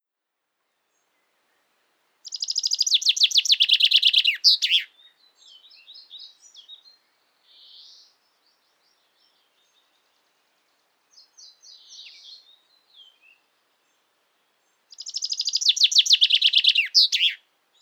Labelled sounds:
Common Chaffinch (Fringilla coelebs)
- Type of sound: song
- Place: Rõude, Lääne-Nigula Parish, Lääne maakond, Estonia
- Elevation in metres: 10
- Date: 2021-05-15 16:00